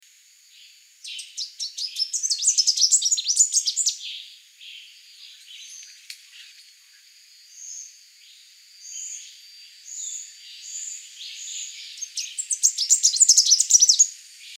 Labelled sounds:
Chestnut-capped Warbler (Basileuterus delattrii)
- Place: Santa Rosa National Park, Costa Rica
- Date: 2006-05-01